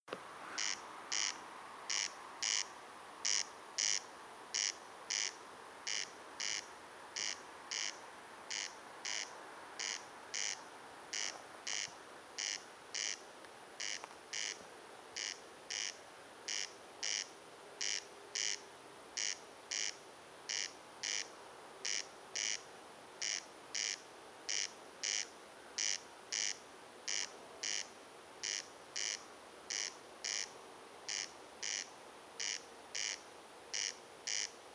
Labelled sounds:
Corn Crake (Crex crex)
- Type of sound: song
- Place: Arnhem, Arnhem, Gelderland, Netherlands
- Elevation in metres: 50
- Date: 2016-06-22 23:14